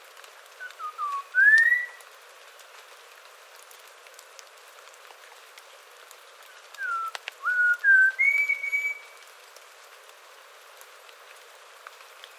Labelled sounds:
Greater Ground Robin (Amalocichla sclateriana)
- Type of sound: song
- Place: Near Yabogema, Ibele trail, Papua, Indonesia
- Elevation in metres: 2900
- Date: 2017-09-29 07:30